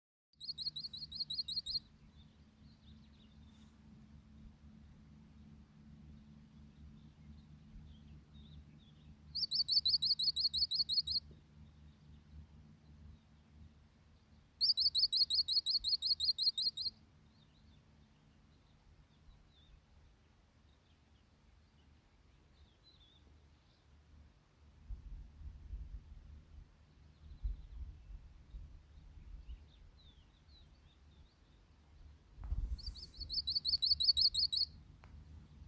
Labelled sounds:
Pleske's Ground Jay (Podoces pleskei)
- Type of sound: alarm call
- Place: Shahrud, Semnan Province, Iran
- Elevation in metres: 1300
- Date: 2019-04-20 08:30